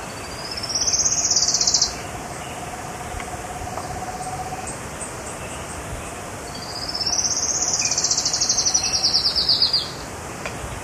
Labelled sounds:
Pale-legged Warbler (Myiothlypis signata)